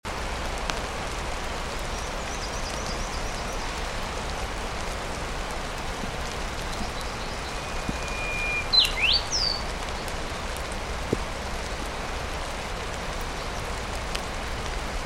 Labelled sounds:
Brown-flanked Bush Warbler (Horornis fortipes)
- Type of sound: song
- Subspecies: davidianus
- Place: Wuyipeng Research Station, Wolong, Sichuan, China
- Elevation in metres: 2100
- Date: 2016-05-22 10:30
- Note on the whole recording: At base of trail leading up to the research station, in rain and very close to the main river